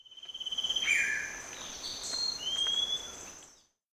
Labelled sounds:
Rufous Piha (Lipaugus unirufus)
- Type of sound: call
- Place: San Lorenzo, Tarrazu, San José, Costa Rica
- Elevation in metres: 600
- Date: 2020-05-09 13:30